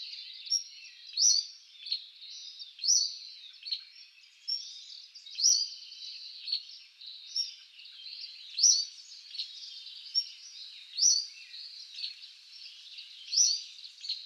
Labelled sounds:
Cordilleran Flycatcher (Empidonax occidentalis)
- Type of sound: dawn song